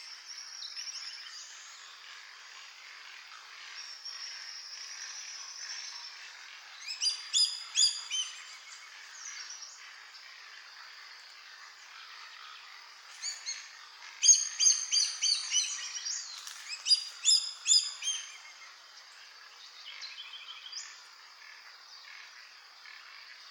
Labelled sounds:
Common Black Hawk (Buteogallus anthracinus)
- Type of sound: song